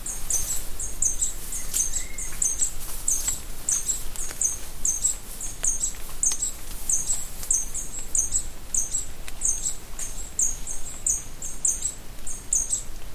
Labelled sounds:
Purple-crowned Plovercrest (Stephanoxis loddigesii)
- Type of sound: song
- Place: Cachoeira Saltinho, Rio dos Cedros, Santa Catarina, Brazil
- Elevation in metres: 750
- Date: 2018-07-26 08:00